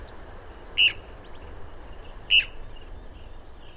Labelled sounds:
Brown-crested Flycatcher (Myiarchus tyrannulus)
- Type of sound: call
- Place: General Bravo, Nuevo León, Mexico
- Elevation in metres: 260
- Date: 2017-05-15 09:00